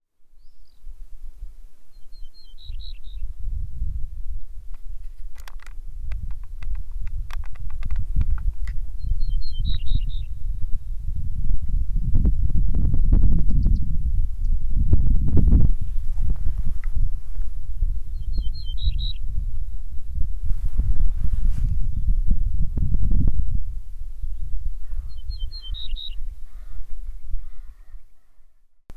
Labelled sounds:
Grey-necked Bunting (Emberiza buchanani)
- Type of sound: song
- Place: Vedi Springs, Armenia
- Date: 2023-05-14 10:30